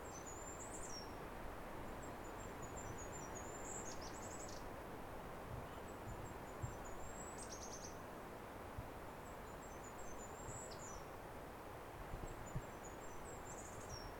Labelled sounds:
Goldcrest (Regulus regulus)
- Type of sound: imitation, song, mimicry/imitation
- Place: Rum Bunkhouse, Scotland, United Kingdom
- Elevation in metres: 10
- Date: 2021-04-04 08:55